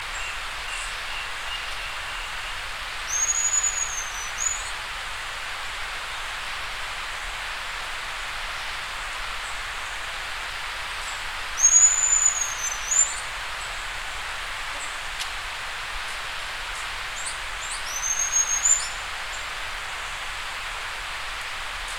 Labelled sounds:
Hazel-fronted Pygmy Tyrant (Pseudotriccus simplex)
- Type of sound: song
- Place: Manu Andean Slope, Cuzco, Peru
- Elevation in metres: 1000
- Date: 1995-06-27 09:00
- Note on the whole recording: ID certainty 100%. (Archiv. tape 30 side A track 14 seq. C)